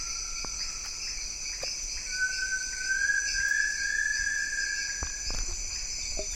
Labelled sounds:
Variegated Tinamou (Crypturellus variegatus)
- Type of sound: song
- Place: Manaus, Amazonas, Brazil
- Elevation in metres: 130
- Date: 2014-03-02 17:30